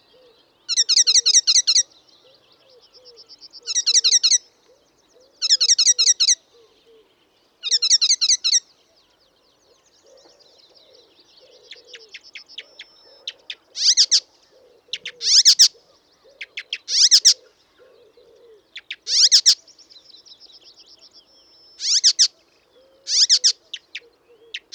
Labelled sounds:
Icterine Warbler (Hippolais icterina)
- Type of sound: song